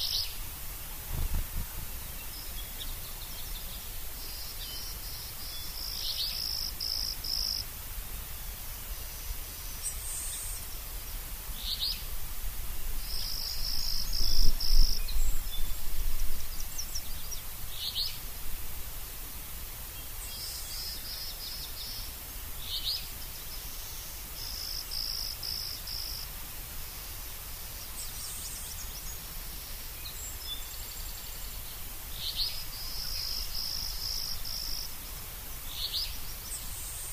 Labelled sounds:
Alder Flycatcher (Empidonax alnorum)
- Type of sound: song